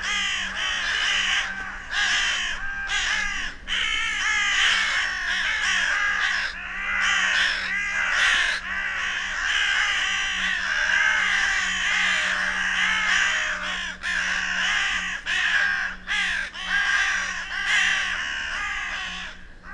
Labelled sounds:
Carrion Crow (Corvus corone)